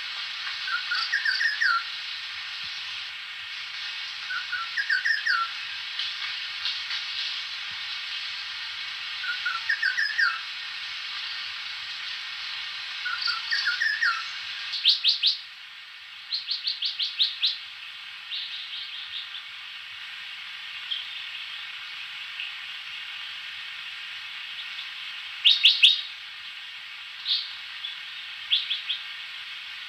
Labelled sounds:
Black-capped Bulbul (Rubigula melanicterus)